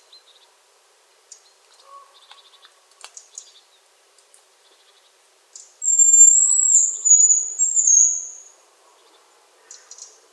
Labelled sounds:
Hazel Grouse (Tetrastes bonasia)
- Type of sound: song